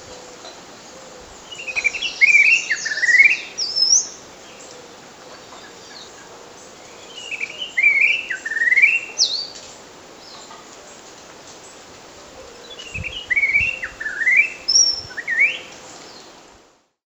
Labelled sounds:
Grey Trembler (Cinclocerthia gutturalis)
- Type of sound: song